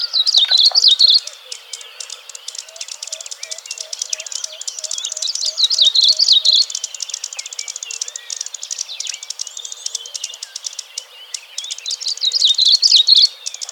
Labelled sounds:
Yellow-bellied Eremomela (Eremomela icteropygialis)
- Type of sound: song
- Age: adult
- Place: City of Matlosana (near Dominion Reefs), Southern DC, North West, South Africa
- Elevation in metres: 1400
- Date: 2021-01-23 07:00
- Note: Bird calling from thornveld. Clicking sound is Neddicky